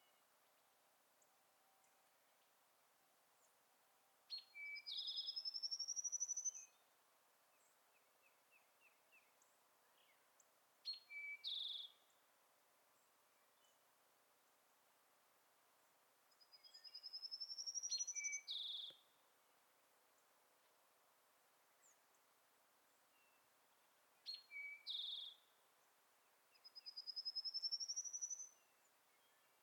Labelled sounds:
Prairie Warbler (Setophaga discolor)
- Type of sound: song